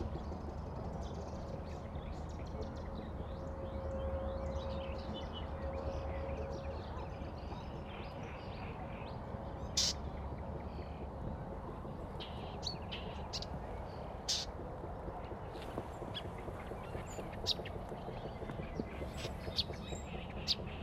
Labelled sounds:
Marsh Warbler (Acrocephalus palustris)